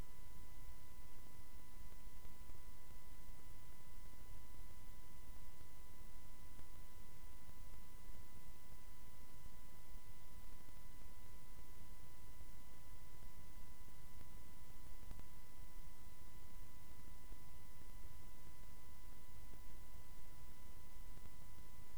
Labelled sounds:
Chorthippus binotatus
- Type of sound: calling song